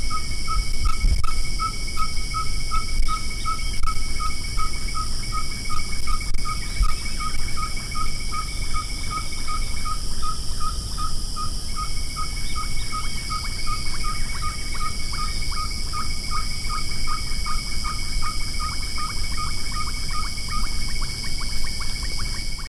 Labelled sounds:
Ferruginous Pygmy Owl (Glaucidium brasilianum)
- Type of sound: song